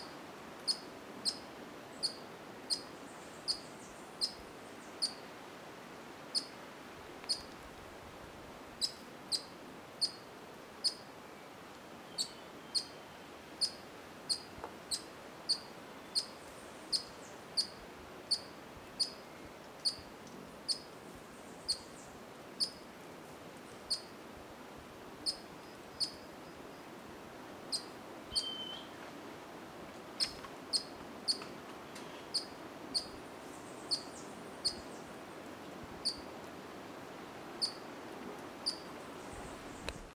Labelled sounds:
White-vented Plumeleteer (Chalybura buffonii)
- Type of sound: call